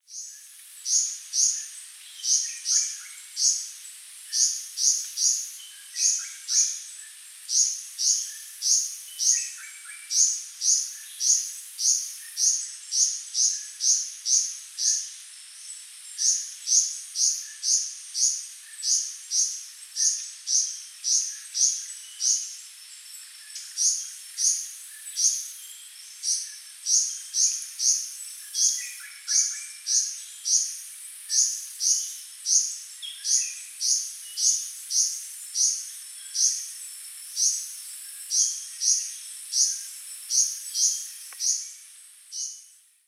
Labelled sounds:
Scarlet-breasted Flowerpecker (Prionochilus thoracicus)
- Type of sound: call
- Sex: male
- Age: adult
- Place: Samunsam Wildlife Sanctuary, Malaysia
- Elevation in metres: 30
- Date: 2018-06-02 10:00